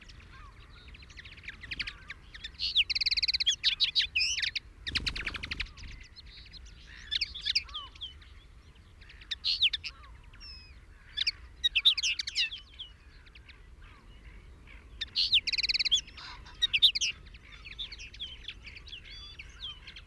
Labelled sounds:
Common Linnet (Linaria cannabina)
- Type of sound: call, flight call, song
- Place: Suffolk Coastal District, Suffolk, England, United Kingdom
- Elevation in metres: 0
- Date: 2004-04-29 09:00